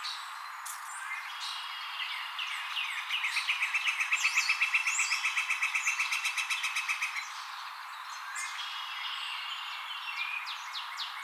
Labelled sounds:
Northern Flicker (Colaptes auratus)